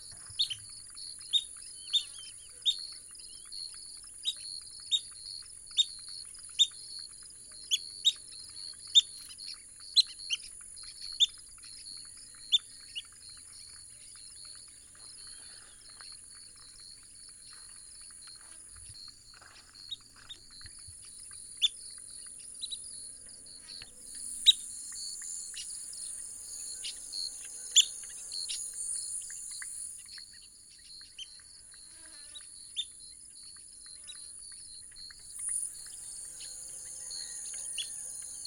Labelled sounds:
Long-billed Dowitcher (Limnodromus scolopaceus)
- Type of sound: alarm call
- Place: Privanzas Los Mochis Ahome, Sinaloa, Mexico
- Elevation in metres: 10
- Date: 2019-08-03 07:30